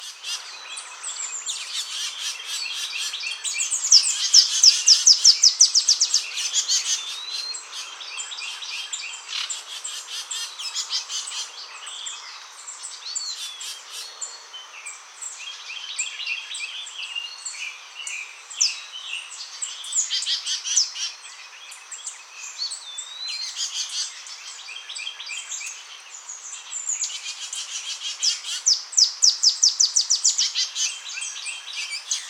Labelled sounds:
Black-crested Titmouse (Baeolophus atricristatus)
- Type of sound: call, song
- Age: adult
- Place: Brackettville, Kinney County, Texas, United States
- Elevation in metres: 340
- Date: 2020-07-03 07:53